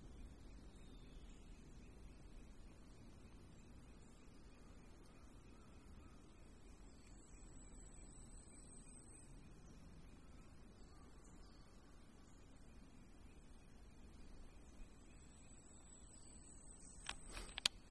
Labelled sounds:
Blakiston's Fish Owl (Bubo blakistoni)
- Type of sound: alarm call